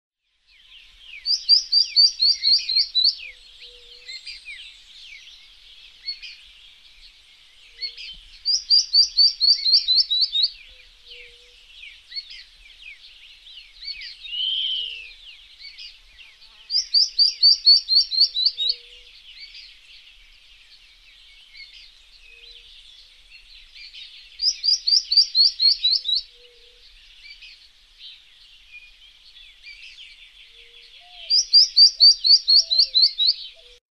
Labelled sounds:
Tropical Gnatcatcher (Polioptila plumbea)
- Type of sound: song
- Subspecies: plumbiceps
- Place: Guataparo area, Carabobo 500 -, Venezuela
- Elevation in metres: 800
- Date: 1995-05-14 06:30